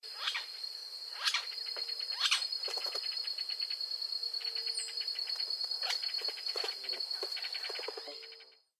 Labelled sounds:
Blond-crested Woodpecker (Celeus flavescens)
- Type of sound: call
- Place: Reserva Ecológica de Guapi Açu (REGUA), RJ, Brazil
- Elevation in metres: 30
- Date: 2015-08-26 07:00
- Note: interaction calls